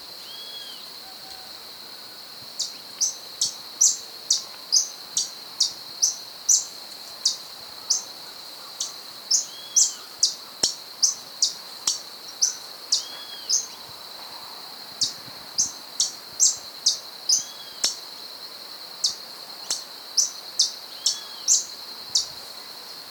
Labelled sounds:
White-vented Violetear (Colibri serrirostris)
- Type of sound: song